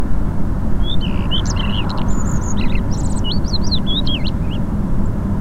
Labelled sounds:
Common Redstart (Phoenicurus phoenicurus)
- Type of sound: imitation, song, mimicry/imitation
- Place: Bellinzona, Bellinzona, Ticino, Switzerland
- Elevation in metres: 220
- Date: 2022-04-07 04:17